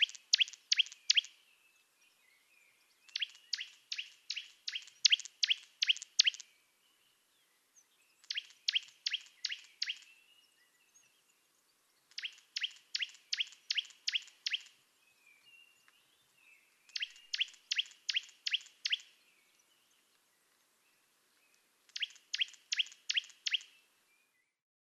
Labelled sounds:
Green-backed Camaroptera (Camaroptera brachyura)
- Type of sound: song